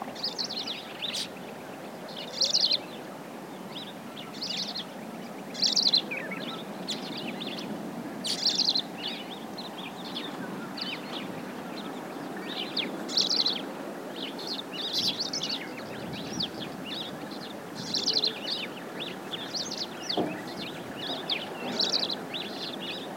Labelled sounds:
Yellow Canary (Crithagra flaviventris)
- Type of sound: song
- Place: Wolmaransstad, Southern DC, North West, South Africa
- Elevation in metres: 1400
- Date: 2018-06-12 08:00
- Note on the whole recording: Number of canaries sitting on wire and calling